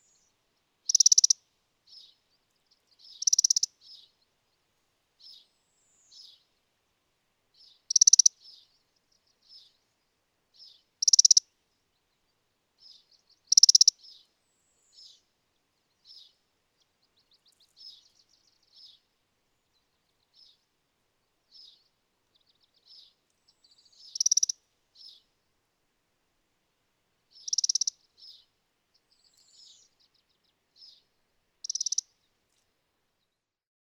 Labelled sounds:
Rufous-breasted Accentor (Prunella strophiata)
- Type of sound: call